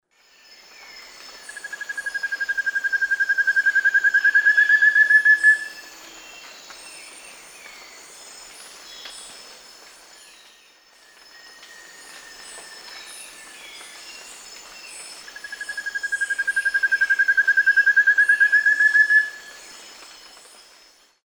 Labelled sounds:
Black-headed Antthrush (Formicarius nigricapillus)
- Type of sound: song
- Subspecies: destructus
- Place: Esmeraldas: Playa de Oro, village and vicinity, Río Santiago, Ecuador
- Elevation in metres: 60
- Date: 1997-04-20